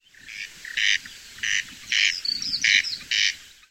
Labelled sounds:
Corn Crake (Crex crex)
- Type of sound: song
- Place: Bialowiecza forest, Poland
- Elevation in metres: 150
- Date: 2005-05-15 19:00